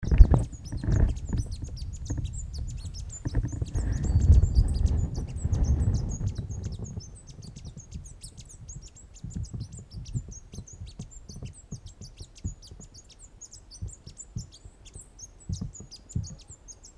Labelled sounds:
Plushcap (Catamblyrhynchus diadema)
- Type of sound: song
- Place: Reserva Los Tapaculos, Colombia
- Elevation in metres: 3200
- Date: 2018-08-24 09:20
- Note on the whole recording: Pareja forrajeando entre Chusquea sp y Drimys granadensis, formaban bandada mixta con tangaras de montaña, gorriones monteses, tiranuelos y arañeros